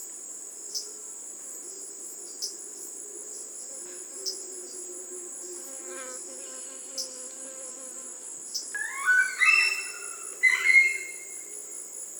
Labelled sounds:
Dusky Megapode (Megapodius freycinet)
- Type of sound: song